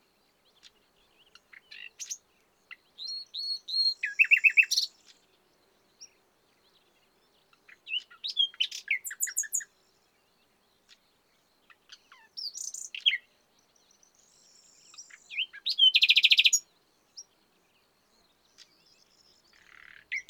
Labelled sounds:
Common Nightingale (Luscinia megarhynchos)